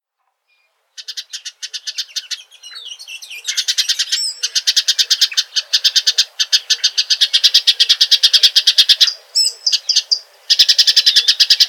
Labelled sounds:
Amethyst Sunbird (Chalcomitra amethystina)
- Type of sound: call
- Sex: male
- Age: adult
- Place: City of Matlosana (near Klerksdorp), Southern DC, North West, South Africa
- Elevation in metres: 1300
- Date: 2020-04-26 06:00
- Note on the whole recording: Bird calling in garden while feeding on wild dagga plants